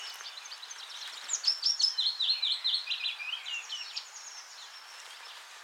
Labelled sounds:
Willow Warbler (Phylloscopus trochilus)
- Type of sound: song
- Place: Saint-Pavace, Sarthe, Pays de la Loire, France
- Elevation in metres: 50
- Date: 2021-04-11 09:30